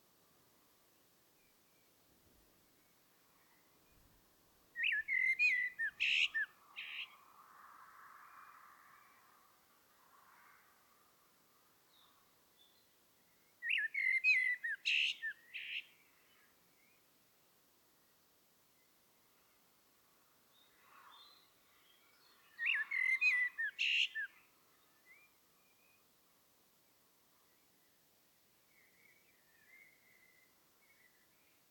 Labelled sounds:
Common Blackbird (Turdus merula)
- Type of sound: song